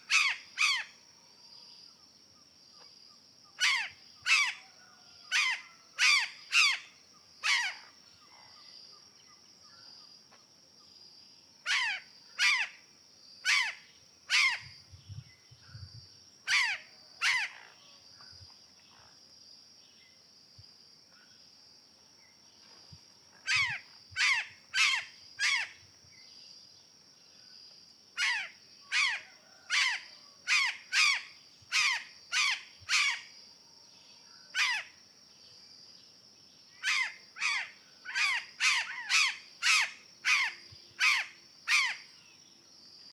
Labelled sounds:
Azure Jay (Cyanocorax caeruleus)
- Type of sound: song